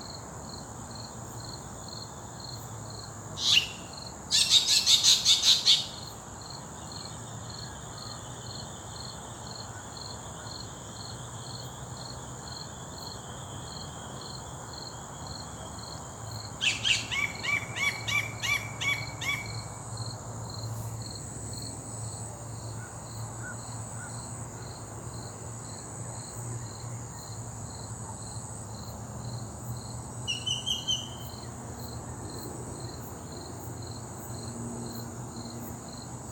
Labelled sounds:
Spangled Drongo (Dicrurus bracteatus)
- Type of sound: song